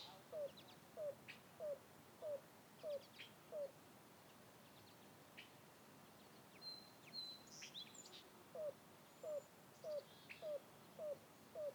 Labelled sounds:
Yellow-billed Cuckoo (Coccyzus americanus)
- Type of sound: call